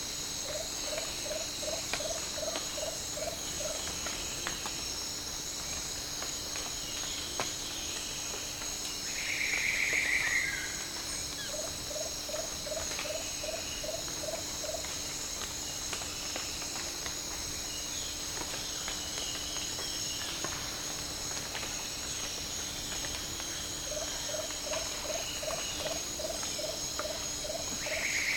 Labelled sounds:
Lemon-throated Barbet (Eubucco richardsoni)